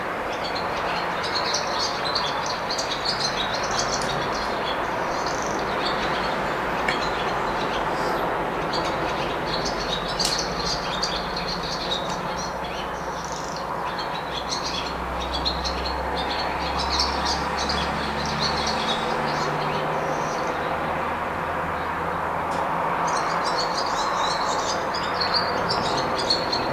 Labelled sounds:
Barn Swallow (Hirundo rustica)
- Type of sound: flight call, song
- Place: Santiago (near Tavira), Tavira, Faro, Portugal
- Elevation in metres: 30
- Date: 2020-07-29 06:51